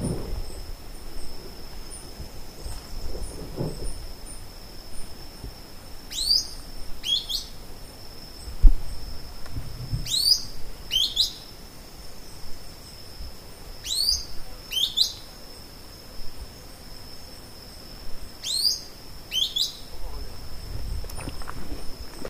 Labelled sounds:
Ochre-cheeked Spinetail (Synallaxis scutata)
- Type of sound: song